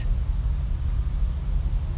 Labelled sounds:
Zitting Cisticola (Cisticola juncidis)
- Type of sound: song
- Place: Grenen, Skagen, Denmark
- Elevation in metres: 0
- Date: 2020-07-09 15:30